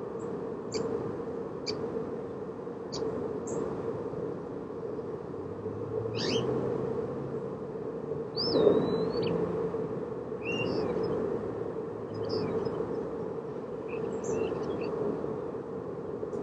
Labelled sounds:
Common Starling (Sturnus vulgaris)
- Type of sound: imitation
- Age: adult
- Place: 3914 McKinley Street NW (Home 2022-Present), United States
- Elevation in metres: 100
- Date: 2023-10-26 7:22
- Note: The bird did a pretty spot-on impression of an Eastern Wood-Pewee